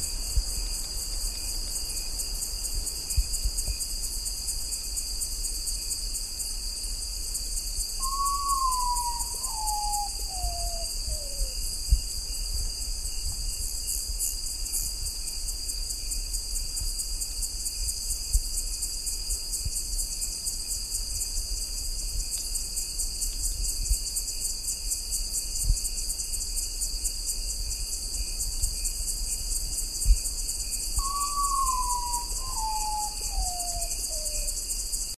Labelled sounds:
Common Potoo (Nyctibius griseus)